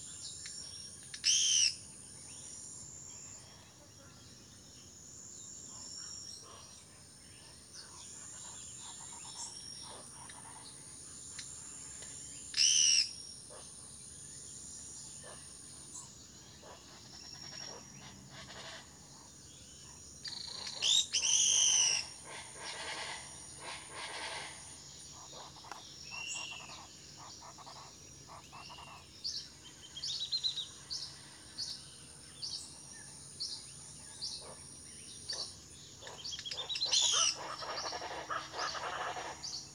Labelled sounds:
Pale-eyed Pygmy Tyrant (Atalotriccus pilaris)
- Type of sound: song